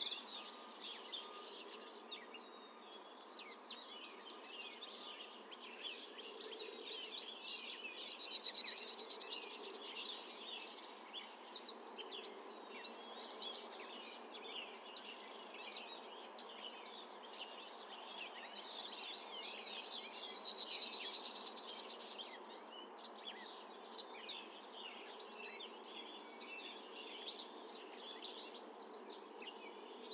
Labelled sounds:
Prairie Warbler (Setophaga discolor)
- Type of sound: song